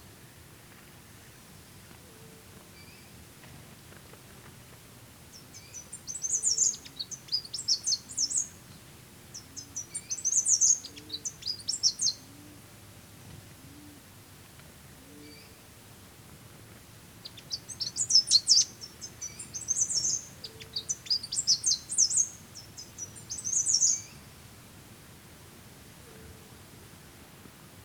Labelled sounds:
White-lored Warbler (Myiothlypis conspicillata)